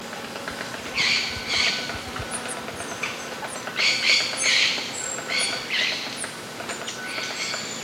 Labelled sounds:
Fiery-shouldered Parakeet (Pyrrhura egregia)
- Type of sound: call
- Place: Upper escalera, Bolivar, Venezuela
- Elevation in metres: 1000
- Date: 2002-08-01 10:30
- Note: ID certainty 100%. (Archiv. tape 157 side B track 18 seq. B)